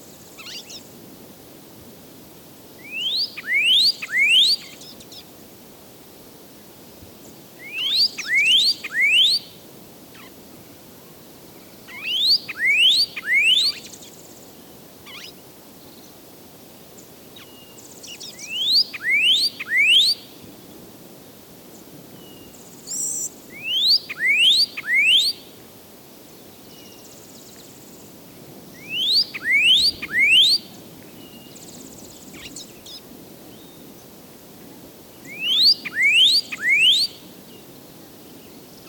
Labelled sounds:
Pyrrhuloxia (Cardinalis sinuatus)
- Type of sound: song